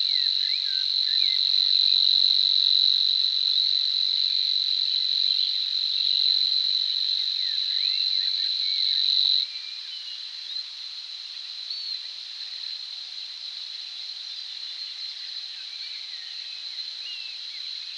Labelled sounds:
Savi's Warbler (Locustella luscinioides)
- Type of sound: song